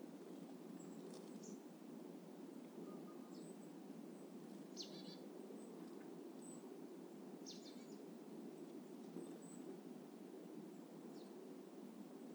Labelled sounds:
Marsh Tit (Poecile palustris)
- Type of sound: call